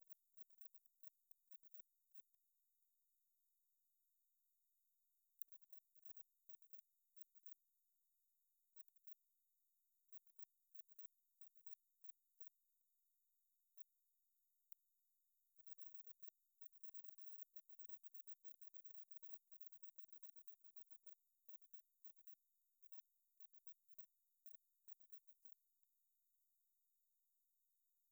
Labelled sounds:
Ligurian Alpine Bush-cricket (Anonconotus ligustinus)
- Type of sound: courtship song
- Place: Arrondissement de Nice (near Tende), Alpes-Maritimes, Provence-Alpes-Côte d'Azur, France
- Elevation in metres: 2200
- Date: 2023-08-23 08:00